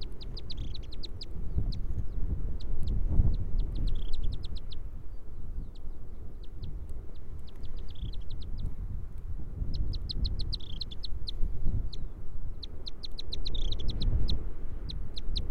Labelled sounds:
Buff-winged Cinclodes (Cinclodes fuscus)
- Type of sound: song